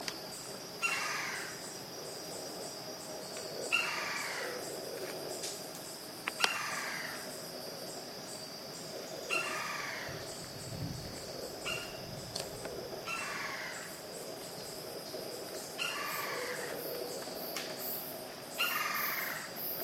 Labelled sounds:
Lineated Woodpecker (Dryocopus lineatus)
- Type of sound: call
- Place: Wildsumaco, 5km NW Guagua Sumaco, Napo, Ecuador
- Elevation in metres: 1400
- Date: 2011-10-10 15:30